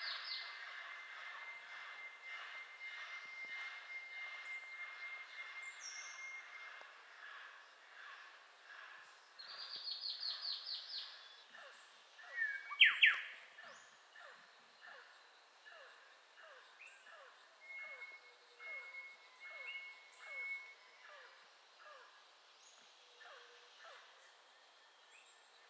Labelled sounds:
Southern Nightingale-Wren (Microcerculus marginatus)
- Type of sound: song